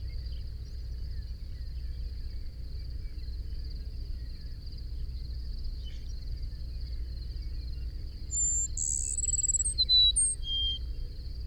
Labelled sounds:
Cassin's Sparrow (Peucaea cassinii)
- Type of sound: song